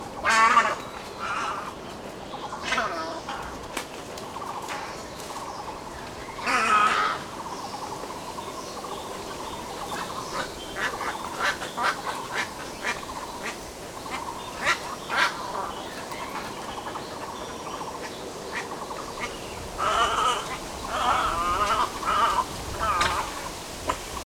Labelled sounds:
Little Egret (Egretta garzetta)
- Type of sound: call
- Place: Jiji Township, Taiwan
- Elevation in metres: 260
- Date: 2021-03-16 06:30